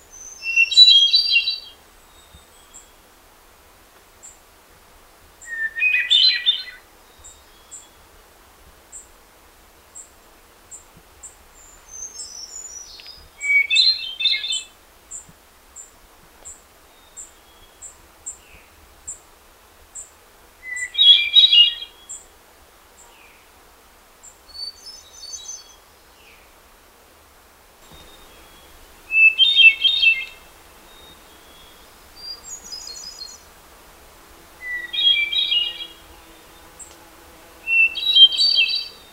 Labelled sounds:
Hermit Thrush (Catharus guttatus)
- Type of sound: song